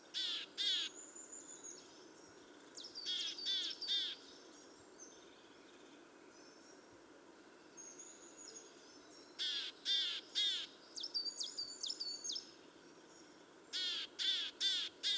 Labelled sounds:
Willow Tit (Poecile montanus)
- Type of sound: call